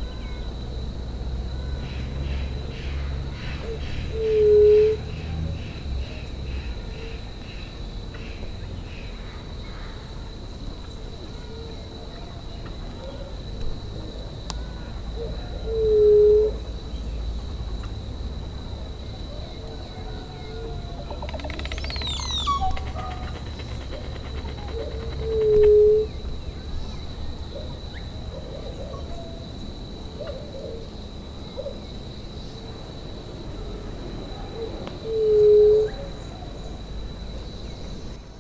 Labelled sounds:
White-tipped Dove (Leptotila verreauxi)
- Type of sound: song